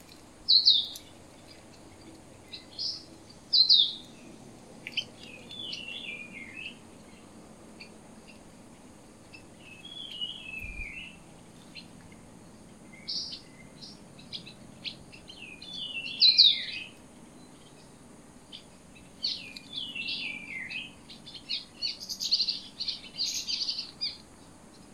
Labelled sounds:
Indochinese Yuhina (Staphida torqueola)
- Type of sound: call, song
- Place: Doi Phu Kha National Park (near Tambon Phu Kha), Amphoe Pua, Chang Wat Nan, Thailand
- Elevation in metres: 1200
- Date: 2021-02-22 14:00